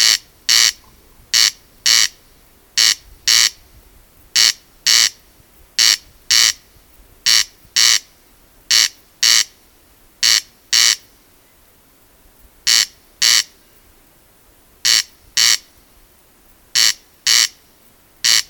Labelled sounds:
Corn Crake (Crex crex)
- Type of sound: song